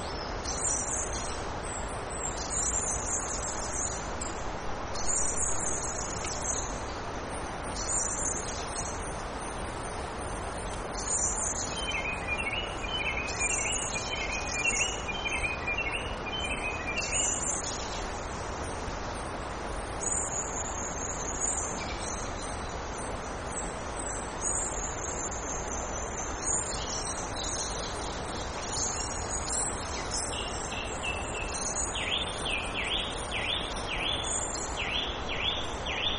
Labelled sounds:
Ochre-breasted Tanager (Chlorothraupis stolzmanni)